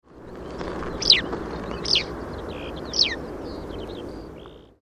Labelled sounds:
Tawny Pipit (Anthus campestris)
- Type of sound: call
- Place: Kirschgartshausen, Mannheim, Germany
- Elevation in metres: 97
- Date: 2011-04-19 14:40
- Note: calls of a flying bird